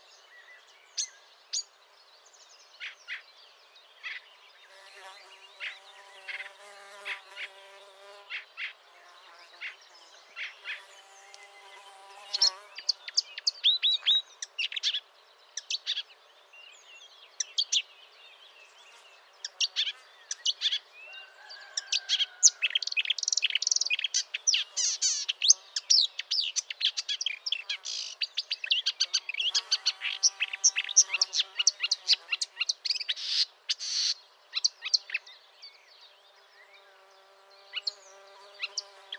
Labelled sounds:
Marsh Warbler (Acrocephalus palustris)
- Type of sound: song